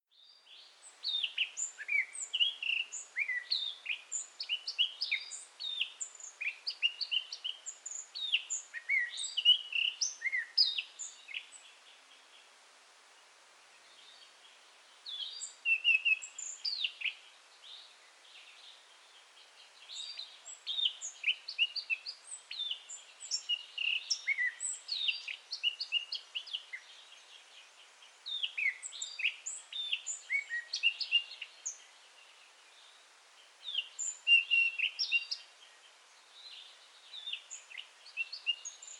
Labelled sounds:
Orange Ground Thrush (Geokichla gurneyi)
- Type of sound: song
- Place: Mbona Private Nature Reserve, Wartburg district, KwaZulu-Natal, South Africa
- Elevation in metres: 1300
- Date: 1991-09-27 07:00
- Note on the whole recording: Recording of a bird (a different individual to XC452775 recorded earlier on the same day) singing while perched 3-4 m up in the canopy of a tree in mistbelt forest. This individual was mimicking snippets of vocalizations of the following forest birds in this recording of its song: Cape White-eye (e.g. just after 0:01, just after 0:04, before 0:06, just after 0:08, 0:20, just before 0:23, just before 1:08, 1:14), Green Twinspot (a high-pitched, rapid trilling, just after 0:06, 0:08, just after 0:16, 0:52; contact calls, just after 0:55, 0:57), Yellow-throated Woodland Warbler (e.g. 0:58, just after 1:26 ) and White-starred Robin (two brief song notes just before 1:25). Original recording analogue; converted to digital. Recording modified slightly, using high pass and low pass filtering, as well as slight amplification